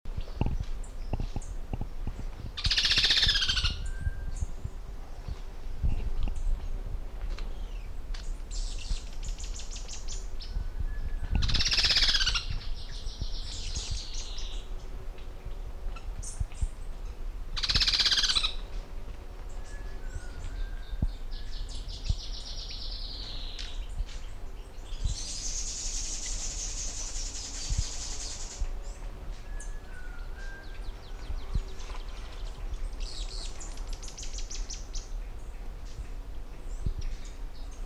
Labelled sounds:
Striped Treehunter (Thripadectes holostictus)
- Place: PNN Chicaque, vereda Fute, Colombia
- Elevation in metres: 2538
- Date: 2000-05-31